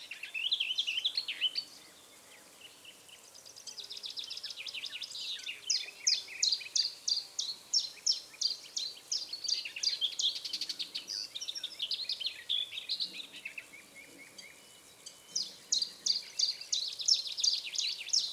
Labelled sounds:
Common Chiffchaff (Phylloscopus collybita)
- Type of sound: song